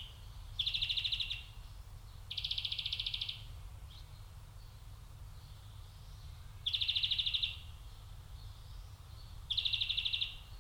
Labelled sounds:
European Greenfinch (Chloris chloris)
- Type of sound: song